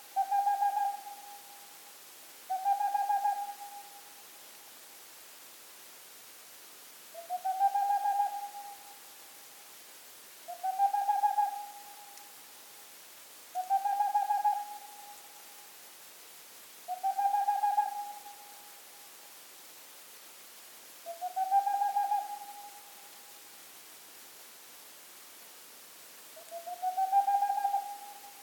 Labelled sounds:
Boreal Owl (Aegolius funereus)
- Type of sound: song